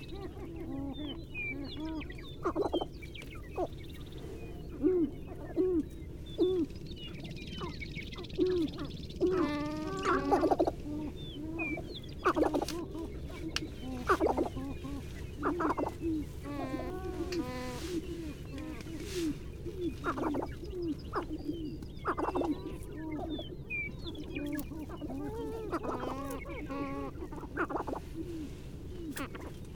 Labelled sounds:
Sharp-tailed Grouse (Tympanuchus phasianellus)
- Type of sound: lekking